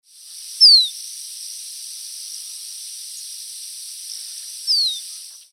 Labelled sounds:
Tawny-bellied Seedeater (Sporophila hypoxantha)
- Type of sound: song
- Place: Arroyo Saladillo, 25 de Mayo, Buenos Aires, Argentina
- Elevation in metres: 25
- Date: 2006-02-17